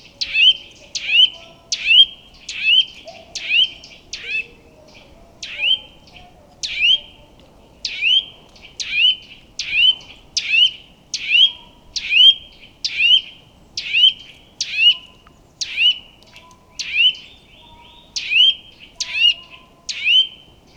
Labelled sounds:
Eurasian Nuthatch (Sitta europaea)
- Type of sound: call